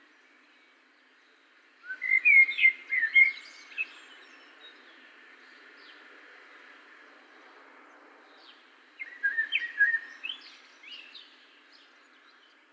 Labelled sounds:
Common Blackbird (Turdus merula)